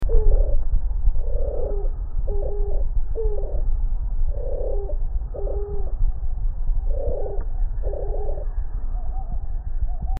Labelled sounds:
Adamawa Turtle Dove (Streptopelia hypopyrrha)
- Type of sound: song
- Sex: male
- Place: Benoue National Park, Cameroon
- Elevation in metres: 380
- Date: 1998-12-10 07:00